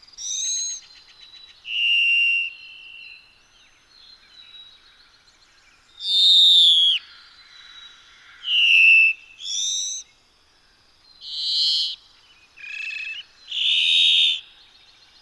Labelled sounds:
Varied Thrush (Ixoreus naevius)
- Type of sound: song